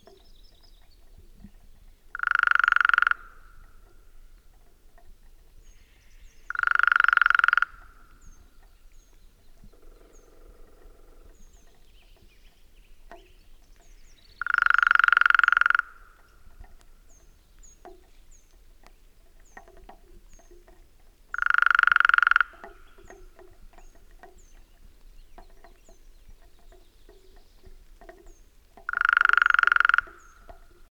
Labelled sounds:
Hairy Woodpecker (Leuconotopicus villosus)
- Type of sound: drumming